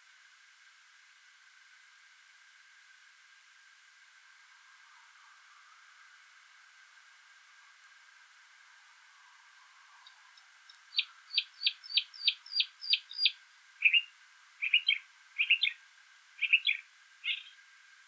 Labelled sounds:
Marsh Warbler (Acrocephalus palustris)
- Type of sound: song